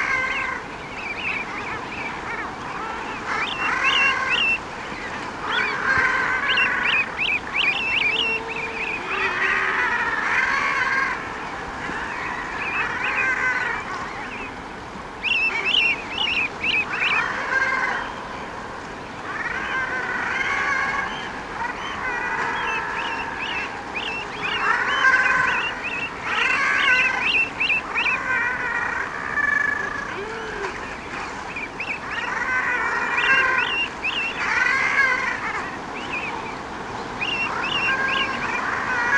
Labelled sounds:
Common Murre (Uria aalge)